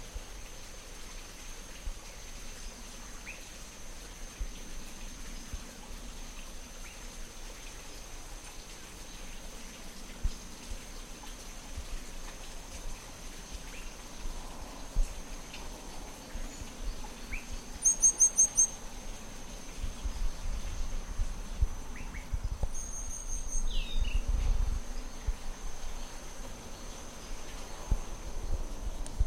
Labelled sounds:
Orange-bellied Euphonia (Euphonia xanthogaster)
- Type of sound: Song